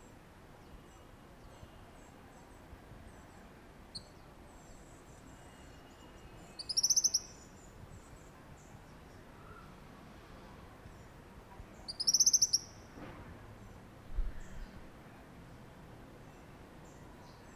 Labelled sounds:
Tropical Kingbird (Tyrannus melancholicus)
- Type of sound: song